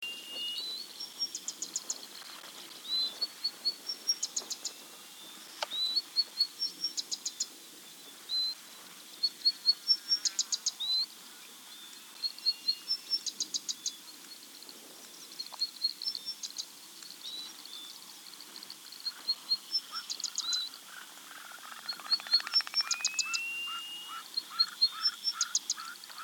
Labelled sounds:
Cloud Cisticola (Cisticola textrix)
- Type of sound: song
- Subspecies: major
- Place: Benfontijn Gamereserve, Lejweleputswa, Free State, South Africa
- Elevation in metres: 1200
- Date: 2013-01-18